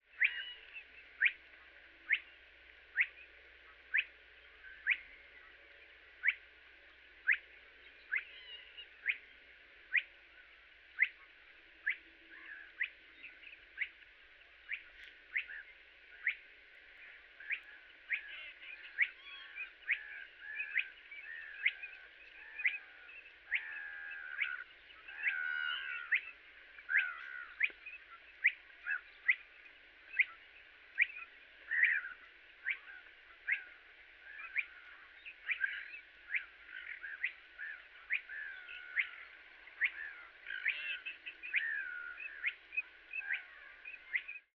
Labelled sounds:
Spotted Crake (Porzana porzana)
- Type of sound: song
- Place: Brånsjön, Västerbotten County, Sweden
- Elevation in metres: 80
- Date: 2023-06-07 22:30